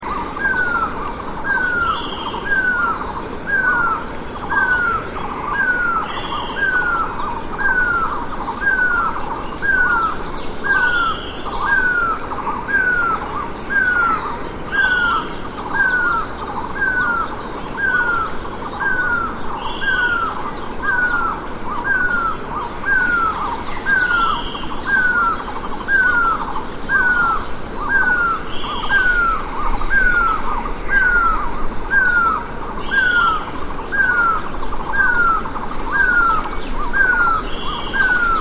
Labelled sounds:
Great Barbet (Psilopogon virens)
- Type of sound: song
- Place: Shemgang, Bhutan
- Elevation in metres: 1550
- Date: 2011-08-04 10:43